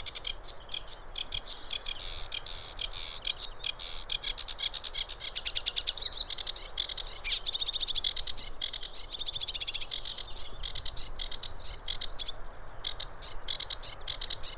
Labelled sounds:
Sedge Warbler (Acrocephalus schoenobaenus)